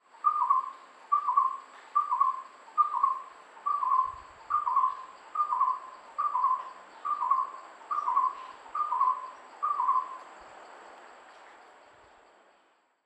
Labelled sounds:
Moustached Barbet (Psilopogon incognitus)
- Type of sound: song
- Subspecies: eurous
- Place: Dragon Cave, Ban Bo, Bolikhamsai, Laos
- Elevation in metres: 500
- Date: 2021-07-13 15:00
- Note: Not visually confirmed but slow deliberate song typical of this species